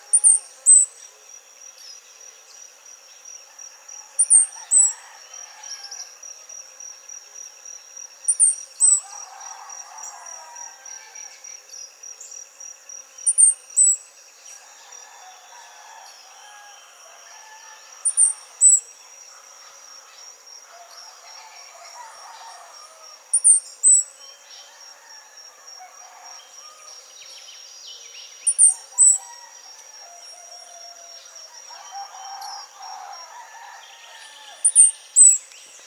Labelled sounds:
Rufous-tailed Hummingbird (Amazilia tzacatl)
- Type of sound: song
- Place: Mana Dulce, Cundinamarca, Colombia
- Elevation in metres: 380
- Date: 2020-06-13 06:00